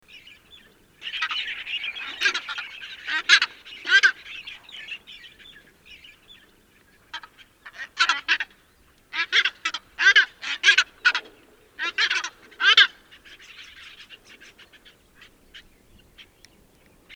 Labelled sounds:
White-bellied Bustard (Eupodotis senegalensis)
- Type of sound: song
- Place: Aledeghe WIldlife Reserve, Ethiopia
- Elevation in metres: 800
- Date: 2014-12-26 09:00
- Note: song from the same bird as in XC266855, given after both members of the pair flushed and landed again, with the male bird still approaching the female and singing